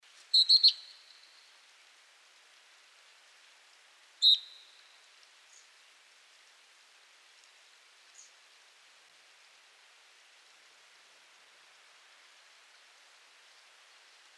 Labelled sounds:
Canyon Wren (Catherpes mexicanus)
- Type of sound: call
- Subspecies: conspersus
- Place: Chimney Creek, Tulare, California, United States
- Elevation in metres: 1700
- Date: 2000-07-07 09:05